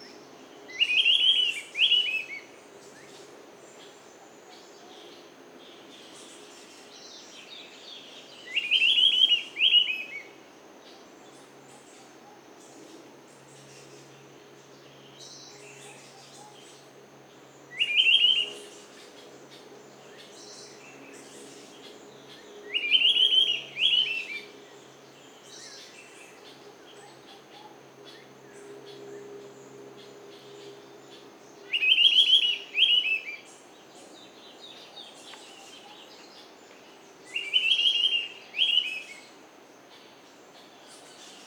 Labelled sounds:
Bright-rumped Attila (Attila spadiceus)
- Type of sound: song